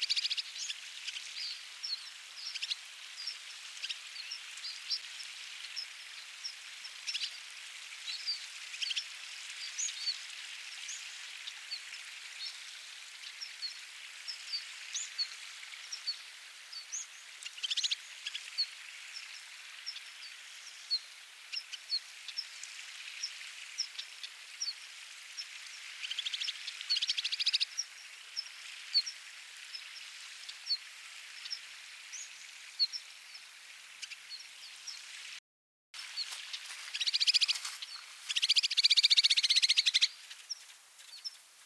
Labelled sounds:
White-winged Snowfinch (Montifringilla nivalis)
- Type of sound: call